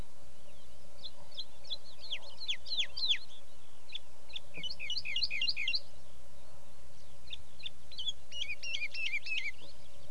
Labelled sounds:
Woodlark (Lullula arborea)
- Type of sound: song
- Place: Sierra de Atienza y Sigüenza (near Alcolea del Pinar), Guadalajara, Castilla-La Mancha, Spain
- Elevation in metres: 1100
- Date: 2021-05-08 07:44